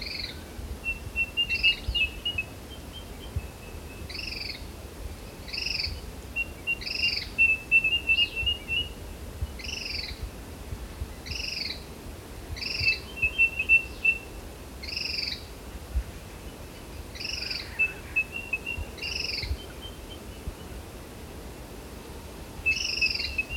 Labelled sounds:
Brown-rumped Tapaculo (Scytalopus latebricola)
- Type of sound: call